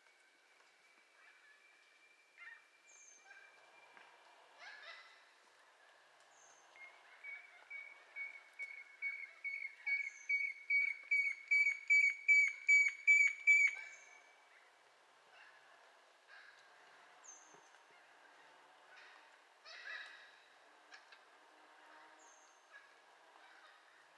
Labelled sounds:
Eared Quetzal (Euptilotis neoxenus)
- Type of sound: song